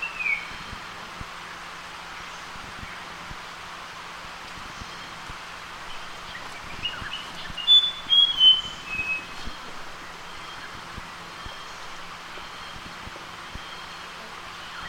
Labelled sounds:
Northern Fantail (Rhipidura rufiventris)